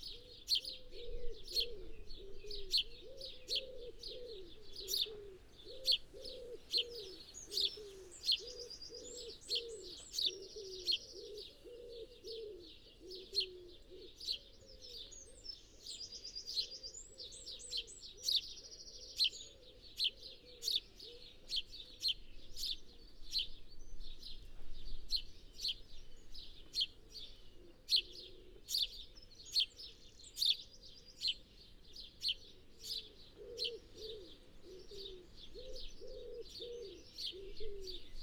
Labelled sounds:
House Sparrow (Passer domesticus)
- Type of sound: song